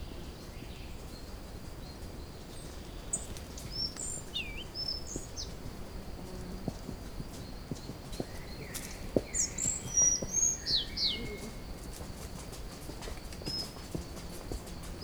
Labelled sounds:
Collared Flycatcher (Ficedula albicollis)